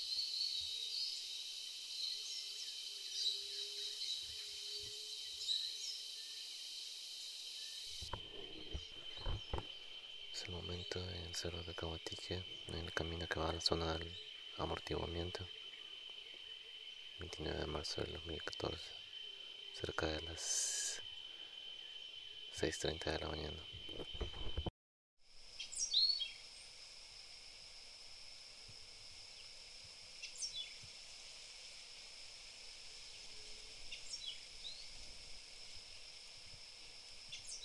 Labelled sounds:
Orange-billed Nightingale-Thrush (Catharus aurantiirostris)
- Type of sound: call